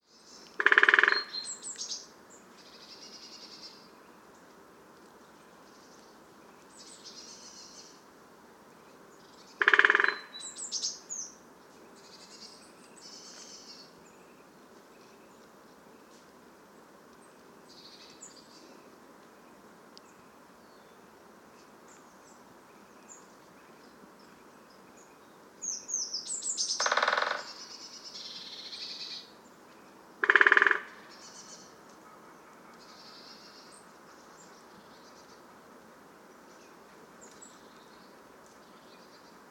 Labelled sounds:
Great Spotted Woodpecker (Dendrocopos major)
- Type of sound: drumming
- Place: Baggböle, Umeå, Västerbottens län, Sweden
- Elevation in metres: 10
- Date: 2020-03-04 09:00